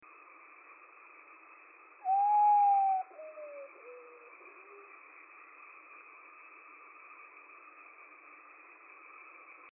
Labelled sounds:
Common Potoo (Nyctibius griseus)
- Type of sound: call
- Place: Finca San Jorge, Morelia/Caquetá, Colombia
- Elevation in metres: 240
- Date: 2020-04-15 20:00